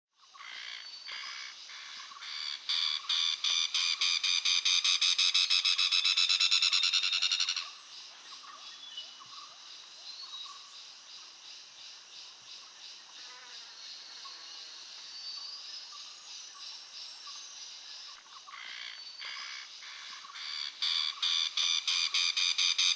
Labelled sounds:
Fire-tufted Barbet (Psilopogon pyrolophus)
- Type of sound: song
- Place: Telecom loop. Fraser's Hill (Bukit Fraser), Pahang, Malaysia
- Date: 2014-05-25 07:45